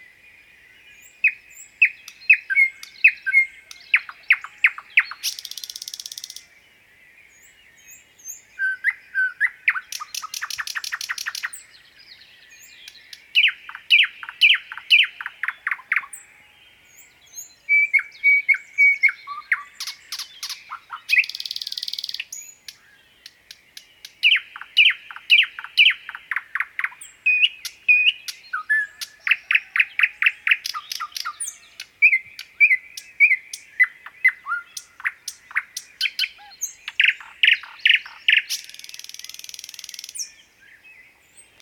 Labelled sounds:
Thrush Nightingale (Luscinia luscinia)
- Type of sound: song